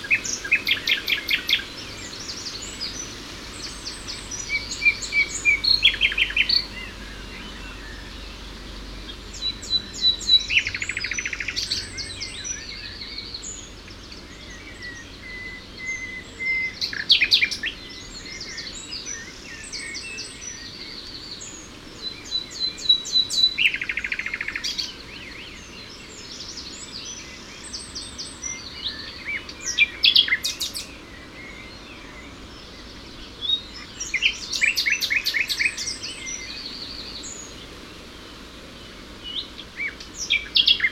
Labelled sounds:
Common Nightingale (Luscinia megarhynchos)
- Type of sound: song